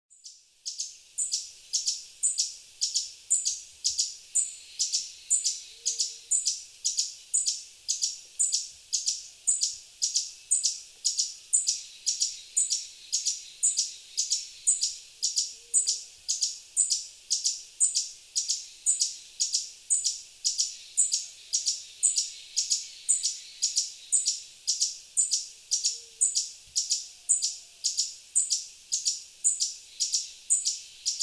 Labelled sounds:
Mexican Violetear (Colibri thalassinus)
- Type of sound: song
- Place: Morazan, El Salvador
- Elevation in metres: 1400
- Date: 2013-11-03 10:00